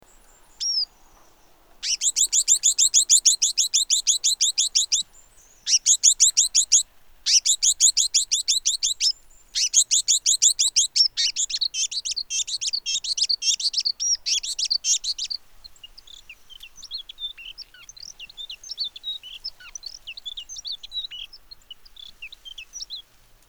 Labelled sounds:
Timberline Wren (Thryorchilus browni)
- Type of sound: call, song
- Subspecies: basultoi
- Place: Cerro de la Muerte, Costa Rica
- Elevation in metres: 3300
- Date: 2011-02-06 08:00